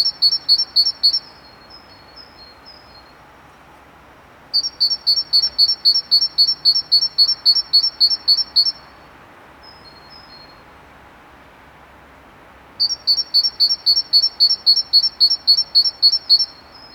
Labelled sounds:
Great Tit (Parus major)
- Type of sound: song